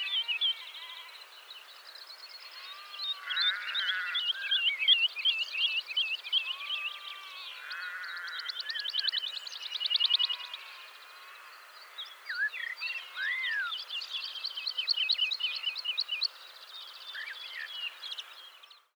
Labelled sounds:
Woodlark (Lullula arborea)
- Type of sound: song